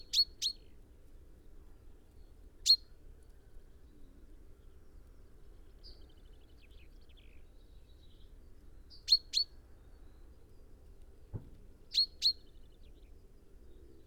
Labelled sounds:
Common Chaffinch (Fringilla coelebs)
- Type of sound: call
- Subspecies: coelebs
- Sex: male
- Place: Great Britain (near Helperthorpe), North Yorkshire, England, United Kingdom
- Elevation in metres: 80
- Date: 2019-03-03 07:35